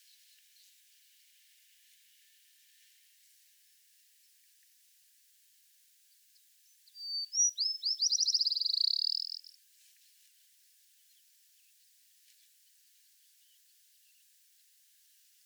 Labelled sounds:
Black-chinned Sparrow (Spizella atrogularis)
- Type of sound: song